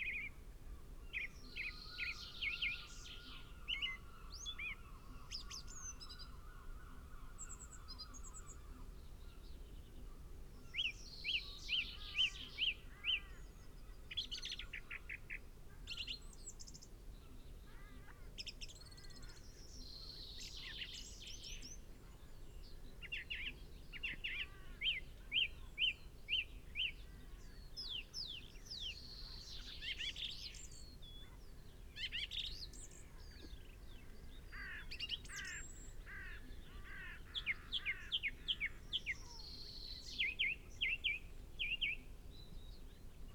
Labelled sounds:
Song Thrush (Turdus philomelos)
- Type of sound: song